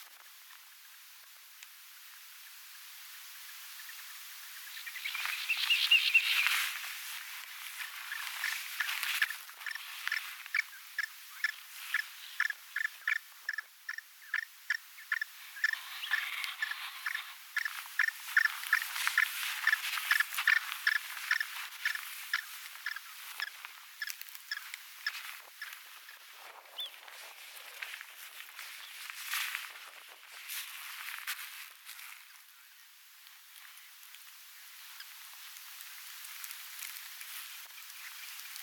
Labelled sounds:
Andean Goose (Chloephaga melanoptera)
- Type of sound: call
- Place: Putre (near Chucuyo), Parinacota Province, Arica y Parinacota, Chile
- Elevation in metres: 4500
- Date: 2023-11-12 11:00